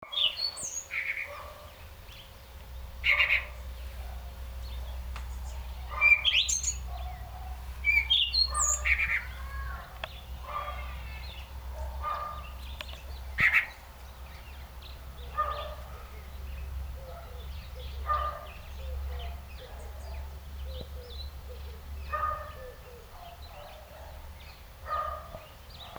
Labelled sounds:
Cape Robin-Chat (Cossypha caffra)
- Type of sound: call
- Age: adult
- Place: Fleurdal, Bloemfontein, Free State, South Africa
- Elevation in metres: 1400
- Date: 2020-05-07 12:30